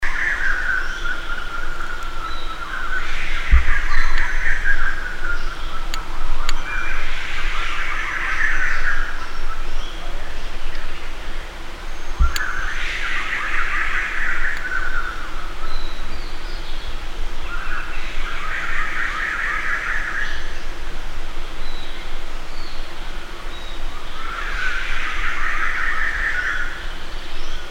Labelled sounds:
White-crested Laughingthrush (Garrulax leucolophus)
- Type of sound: call, calls of group
- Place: Eaglenest Wildlife Sanctuary, Arunachal Pradesh, India
- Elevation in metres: 1300
- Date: 2011-04-21 11:00